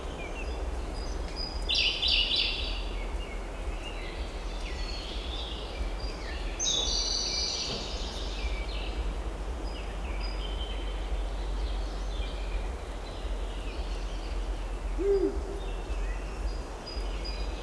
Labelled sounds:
Ural Owl (Strix uralensis)